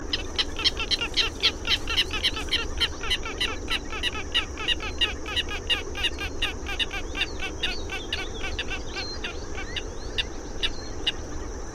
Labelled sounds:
Purple Gallinule (Porphyrio martinica)
- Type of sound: call
- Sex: male
- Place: Minatitlán, Minatitlán, Veracruz, Mexico
- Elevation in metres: 10
- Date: 2015-07-04 08:00
- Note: two adult birds